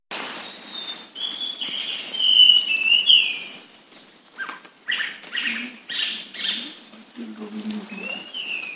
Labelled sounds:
White-tailed Flycatcher (Cyornis concretus)
- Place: Jeypore, Dibrugarh, Assam, India
- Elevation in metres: 130
- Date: 2020-01-18 07:30